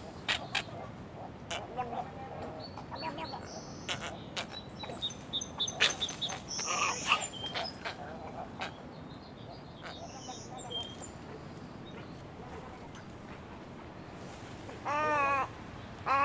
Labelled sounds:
Snowy Egret (Egretta thula)